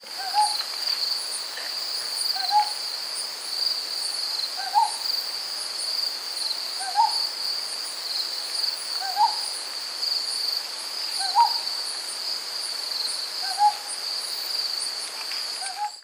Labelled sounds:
Ryukyu Scops Owl (Otus elegans)
- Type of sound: song
- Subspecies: elegans
- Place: Yuwandake, Yamato, Kagoshima, Japan
- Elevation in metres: 280
- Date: 2014-08-28 20:00